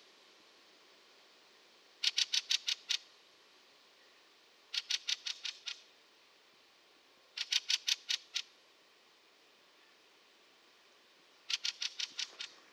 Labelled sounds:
Fieldfare (Turdus pilaris)